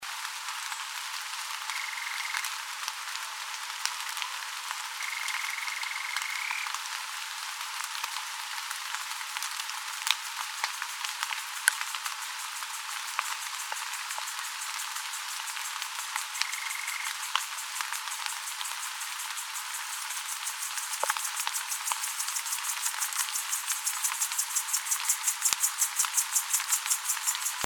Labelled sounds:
Yellow Tyrannulet (Capsiempis flaveola)
- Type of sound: song?
- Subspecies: flaveola
- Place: PN Iguazu, Missiones, Argentina
- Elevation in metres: 190
- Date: 2011-02-19 15:25
- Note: Unseen bird giving this trill in a regular and patterned sort of way (as though it might be a dawn song or something similar) after a rain shower. The second vocalization is the most typical of the vocalization (the bird stopped just as I started recording, of course). About 1.5m up in bamboo